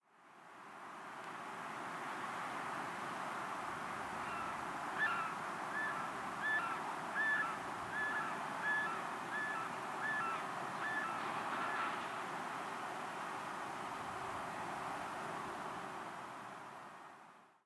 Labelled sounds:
Great Spotted Cuckoo (Clamator glandarius)
- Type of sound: nocturnal flight call
- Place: Benicàssim, Castelló, Comunidad Valenciana, Spain
- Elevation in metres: 10
- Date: 2021-02-22 23:30